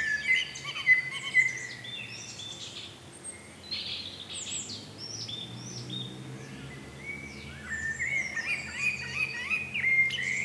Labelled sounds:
Common Blackbird (Turdus merula)